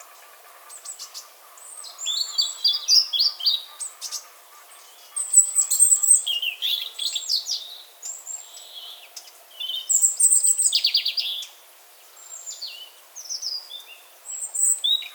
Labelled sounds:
European Robin (Erithacus rubecula)
- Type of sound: song
- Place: Ervedal, Avis, Portalegre, Portugal
- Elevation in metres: 200
- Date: 2024-01-07 10:30